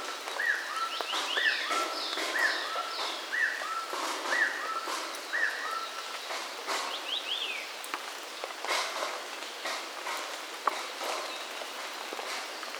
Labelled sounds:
Taiwan Partridge (Arborophila crudigularis)
- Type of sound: call